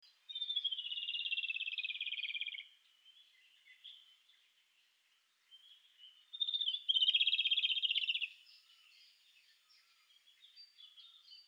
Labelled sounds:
Rufous-tailed Robin (Larvivora sibilans)
- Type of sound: song
- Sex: male
- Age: adult
- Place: 天目山, Hangzhou, Zhejiang, China
- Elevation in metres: 600
- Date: 2023-05-02 08:22